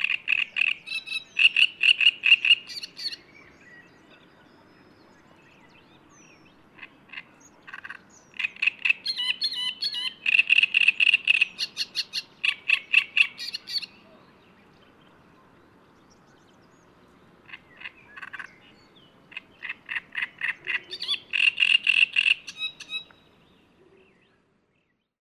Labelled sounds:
Great Reed Warbler (Acrocephalus arundinaceus)
- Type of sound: song